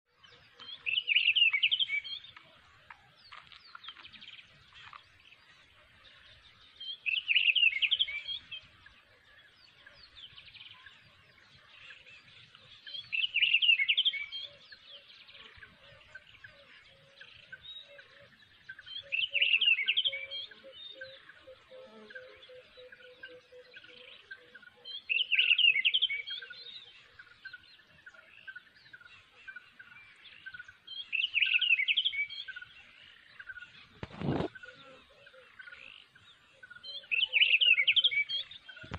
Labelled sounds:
Sombre Greenbul (Andropadus importunus)
- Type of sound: call, song
- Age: adult
- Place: Mandegee farm, oloitoktok, Kenya
- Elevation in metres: 1500
- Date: 2020-12-06 11:52
- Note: bird on top of a small tree giving an introductory call then a song